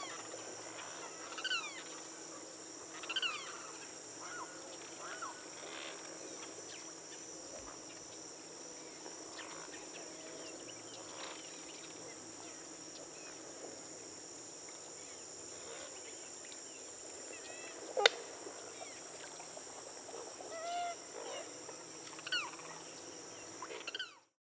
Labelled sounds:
Great Blue Heron (Ardea herodias)
- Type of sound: call